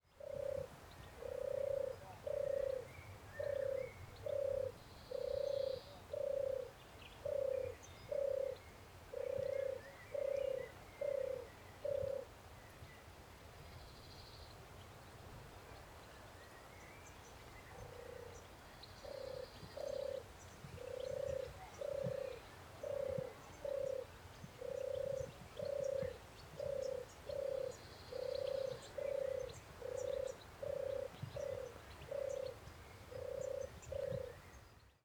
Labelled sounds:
European Turtle Dove (Streptopelia turtur)
- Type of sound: song
- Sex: male
- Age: adult
- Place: Acquapendente, Province of Viterbo, Lazio, Italy
- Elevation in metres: 460
- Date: 2023-06-15 17:30